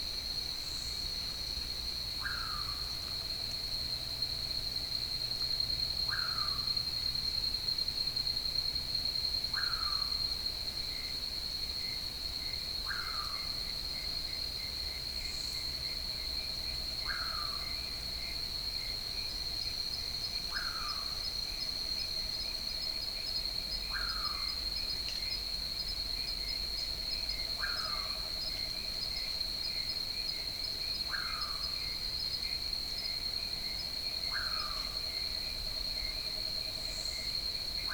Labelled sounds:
Ocellated Poorwill (Nyctiphrynus ocellatus)
- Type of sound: song